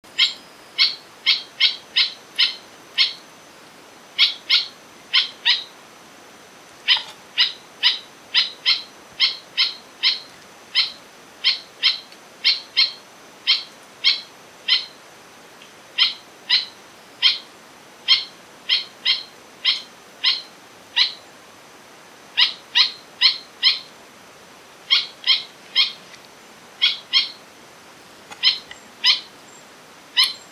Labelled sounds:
Pale-bellied Tyrant-Manakin (Neopelma pallescens)
- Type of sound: alarm call
- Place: Porto Franco, Maranhão Ecopousada Brasil, Brazil
- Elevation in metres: 280
- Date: 2018-07-11 16:31